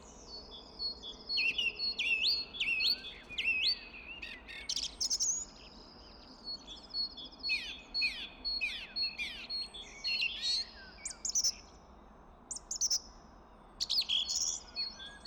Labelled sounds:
Song Thrush (Turdus philomelos)
- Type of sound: song